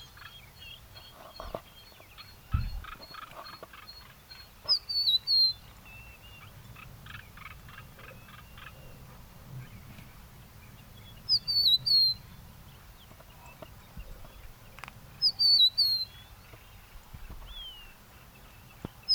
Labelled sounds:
Rufous-naped Lark (Mirafra africana)
- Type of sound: song